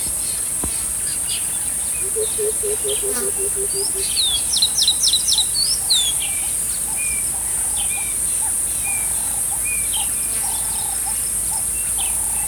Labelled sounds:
Senegal Coucal (Centropus senegalensis)
- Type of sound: call
- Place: Kruger Park (near Kruger National Park), Mopani District Municipality, Limpopo, South Africa
- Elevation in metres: 400
- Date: 2024-02-04 13:00